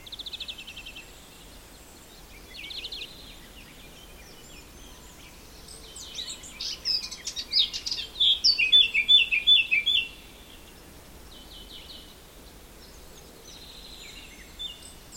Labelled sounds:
Eurasian Blackcap (Sylvia atricapilla)
- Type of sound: song